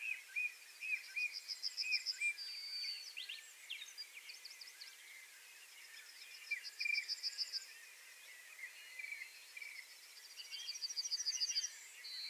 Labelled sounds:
Yellowhammer (Emberiza citrinella)
- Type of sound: song